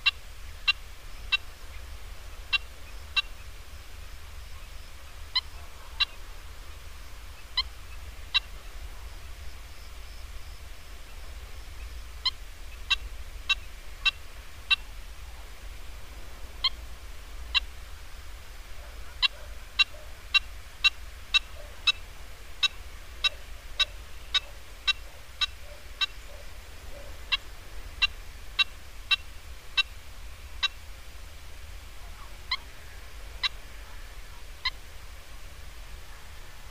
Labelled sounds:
Black-winged Stilt (Himantopus himantopus)
- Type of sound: call